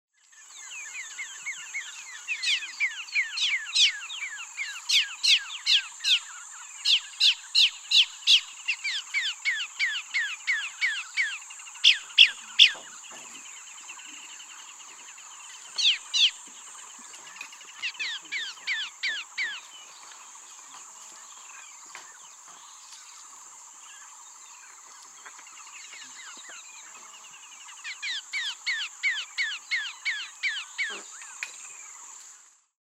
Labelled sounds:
Striated Babbler (Argya earlei)
- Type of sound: call
- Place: Manas National Park, Assam, India
- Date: 2018-04-09 08:00